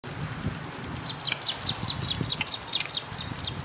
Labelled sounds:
Long-tailed Reed Finch (Donacospiza albifrons)
- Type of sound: song
- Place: São Francisco de Paula, Rio Grande do Sul, Brazil
- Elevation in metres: 900
- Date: 2018-03-06 09:37